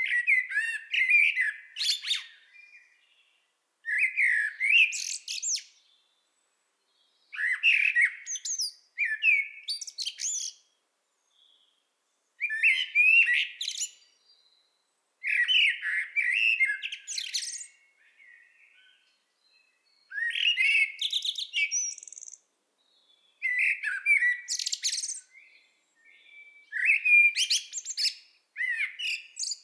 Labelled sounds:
Common Blackbird (Turdus merula)
- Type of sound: song